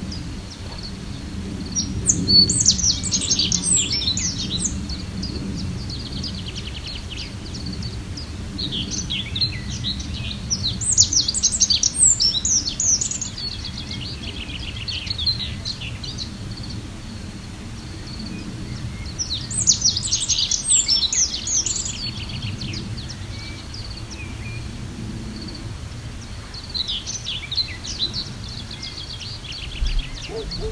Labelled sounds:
Rock Bunting (Emberiza cia)
- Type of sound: song